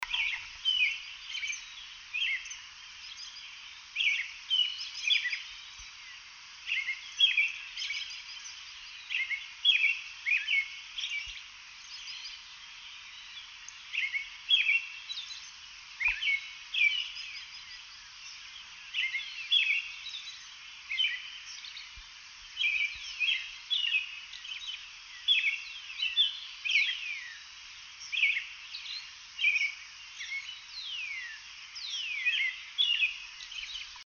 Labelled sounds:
American Robin (Turdus migratorius)
- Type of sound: song
- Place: Riviera Rd, backyard, United States
- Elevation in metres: 320
- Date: 2015-07-10
- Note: Editing: High-pass filter, cutoff frequency 1kHz, cutoff over 7kHz, some amplification. Equipment: Olympus WS-822 digital recorder with Audio-technica ATR 6550 shotgun